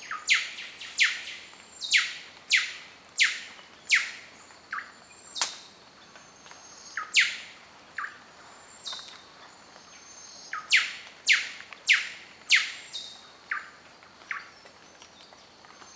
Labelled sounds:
Regent Whistler (Pachycephala schlegelii)
- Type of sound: song